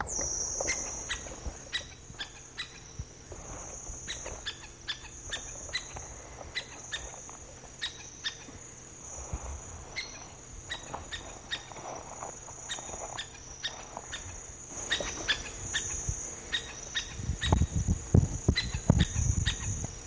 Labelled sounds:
Golden-cheeked Woodpecker (Melanerpes chrysogenys)
- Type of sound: call
- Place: La Bajada, San Blas, Nayarit, Mexico
- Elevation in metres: 280
- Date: 2005-12-19 17:30